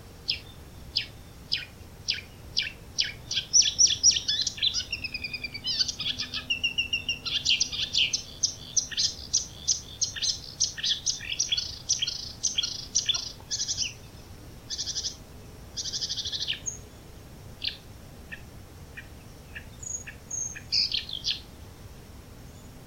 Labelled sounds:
Marsh Warbler (Acrocephalus palustris)
- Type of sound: song